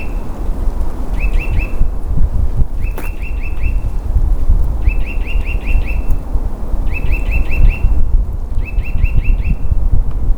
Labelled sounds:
Eurasian Nuthatch (Sitta europaea)
- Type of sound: song